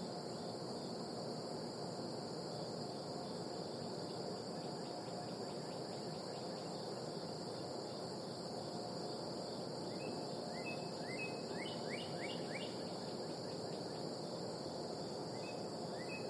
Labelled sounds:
Northern Cardinal (Cardinalis cardinalis)